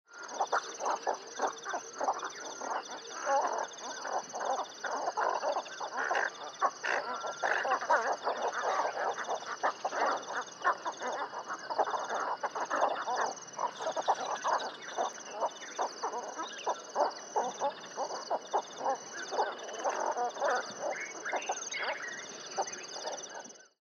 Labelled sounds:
Western Cattle Egret (Bubulcus ibis)
- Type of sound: call
- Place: farms west of Chisamba, Central province, Zambia
- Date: 2017-12-04 05:00
- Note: Calls at large dormitory in early morning